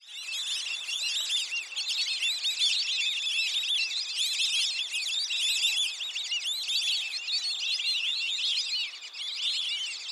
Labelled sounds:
White-faced Whistling Duck (Dendrocygna viduata)
- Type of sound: flight call
- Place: Nyarutarama Lake, Kigali City, Rwanda
- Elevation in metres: 1400
- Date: 2023-07-23 08:00